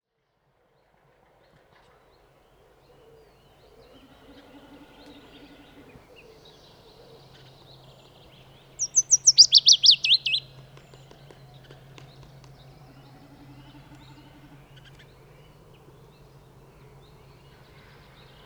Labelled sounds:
Willow Warbler (Phylloscopus trochilus)
- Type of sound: song
- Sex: male
- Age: adult
- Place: Sandemar, Sweden
- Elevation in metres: 10
- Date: 2023-05-07 11:00